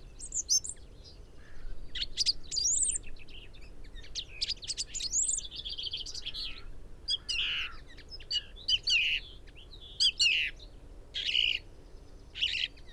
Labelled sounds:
Song Thrush (Turdus philomelos)
- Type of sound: song